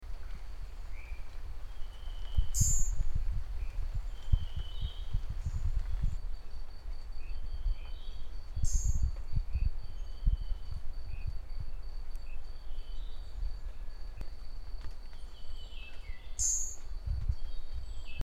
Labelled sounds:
Black Solitaire (Entomodestes coracinus)
- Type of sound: call?
- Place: Near El Cairo, Choco, Colombia
- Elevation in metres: 2000
- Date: 2008-02-15 12:30
- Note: Great bird! Okey, I noted three different vocalisations. This is one of them. I copy-pasted here, to get a decent amount of this particular call